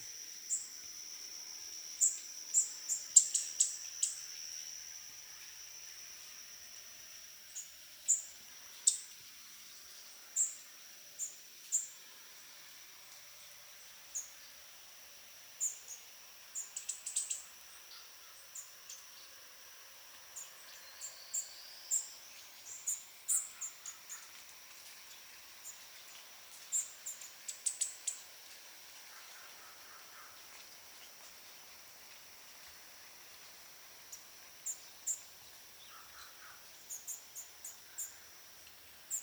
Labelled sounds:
Black-and-white Warbler (Mniotilta varia)
- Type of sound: call